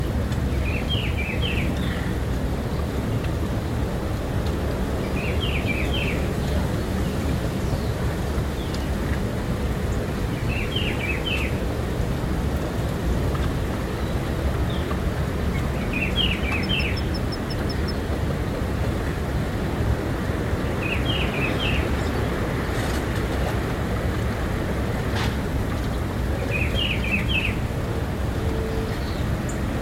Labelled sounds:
Rufous-browed Peppershrike (Cyclarhis gujanensis)
- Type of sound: song
- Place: Victoria, Entre Ríos, Argentina
- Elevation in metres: 10
- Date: 2018-09-09 18:00